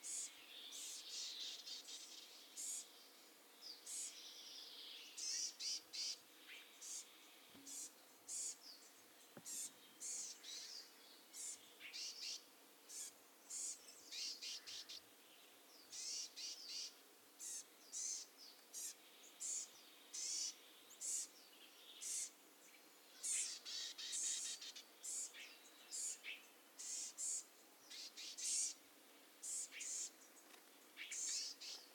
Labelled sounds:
Black-tailed Gnatcatcher (Polioptila melanura)